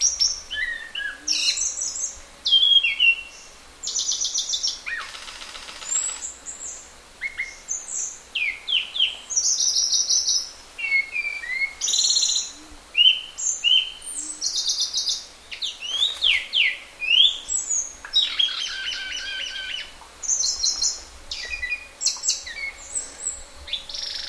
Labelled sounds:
Sulawesi Thrush (Cataponera turdoides)